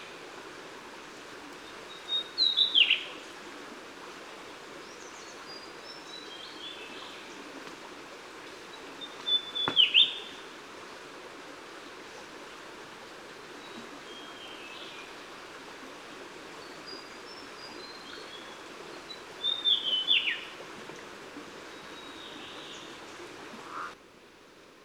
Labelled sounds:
Grey-bellied Tesia (Tesia cyaniventer)
- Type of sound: song